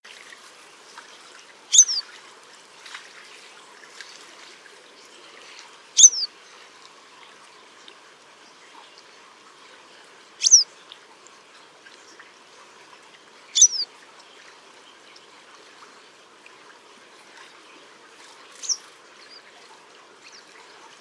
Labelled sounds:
Western Yellow Wagtail (Motacilla flava)
- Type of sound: call
- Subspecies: thunbergi
- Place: Lierne, Trøndelag, Norway
- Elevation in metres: 340
- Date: 2020-06-08 21:50